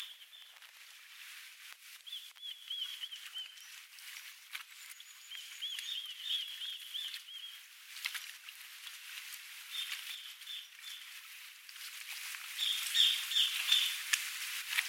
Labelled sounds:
Melanesian Kingfisher (Todiramphus tristrami)
- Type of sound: call
- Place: Restoff Island, Papua New Guinea
- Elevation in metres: 0
- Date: 2019-09-15 08:00